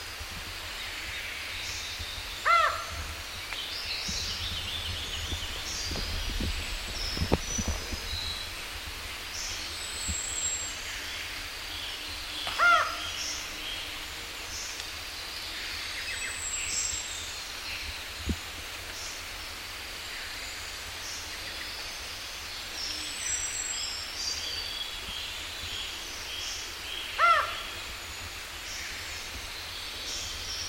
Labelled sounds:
Spot-tailed Sparrowhawk (Accipiter trinotatus)
- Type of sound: call